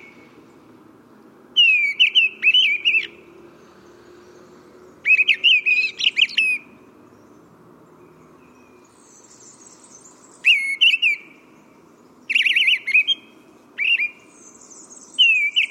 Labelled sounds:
Mistle Thrush (Turdus viscivorus)
- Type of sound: song